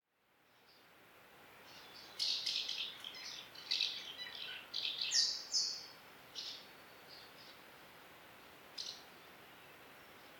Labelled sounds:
Common House Martin (Delichon urbicum)
- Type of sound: alarm call, call, flight call, song
- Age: adult
- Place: Dale, Vaksdal, Vestland, Norway
- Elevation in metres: 260
- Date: 2023-06-11 10:00
- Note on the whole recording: From a colony of 10-15 pairs breeding inside a narrow tunnel for cars